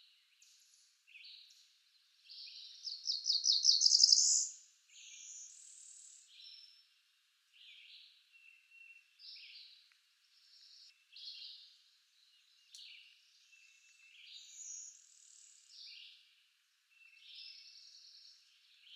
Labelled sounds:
Cerulean Warbler (Setophaga cerulea)
- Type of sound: song